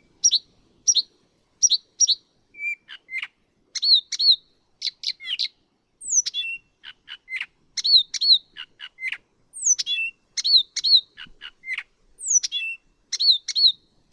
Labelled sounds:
Blyth's Reed Warbler (Acrocephalus dumetorum)
- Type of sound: song